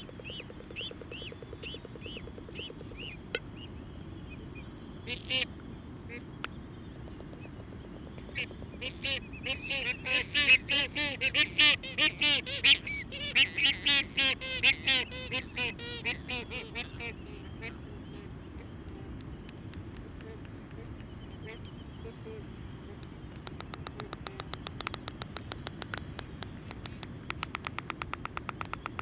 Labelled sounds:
Black-footed Albatross (Phoebastria nigripes)
- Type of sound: call